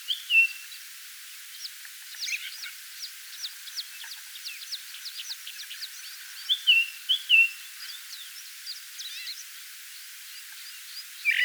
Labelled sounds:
Ring Ouzel (Turdus torquatus)